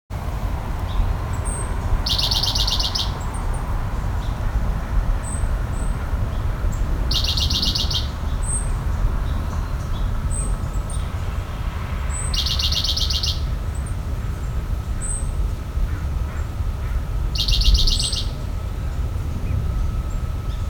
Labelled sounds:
Spotted Towhee (Pipilo maculatus)
- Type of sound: song
- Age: adult
- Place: Magnuson Park Kingfisher Basin, King County, Washington, United States
- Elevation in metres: 20
- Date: 2020-03-01 08:48
- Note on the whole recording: Recorded with Voice Record Pro on iPhone7, normalized to -3dB and converted to mp3. Beginning and end trimmed to remove noises by the recordist but otherwise no modifications